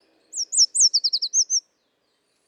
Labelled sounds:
American Yellow Warbler (Setophaga aestiva)
- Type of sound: song
- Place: Castries, St Lucia
- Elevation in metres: 20
- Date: 1998-03-03 06:30
- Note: single song phrase